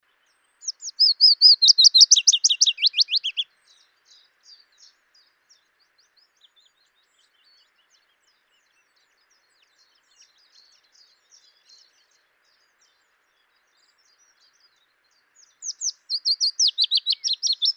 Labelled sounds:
Willow Warbler (Phylloscopus trochilus)
- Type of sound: song
- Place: Zwin, Knokke-Heist, West-Vlaanderen, Belgium
- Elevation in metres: 0
- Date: 2017-04-03